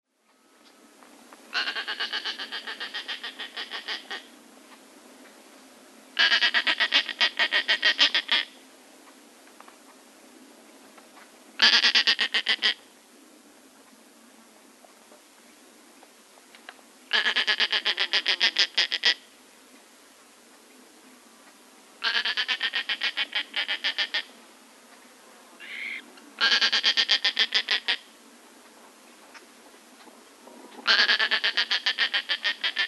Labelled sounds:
Snail Kite (Rostrhamus sociabilis)
- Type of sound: call
- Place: Saladillo, Buenos Aires, Argentina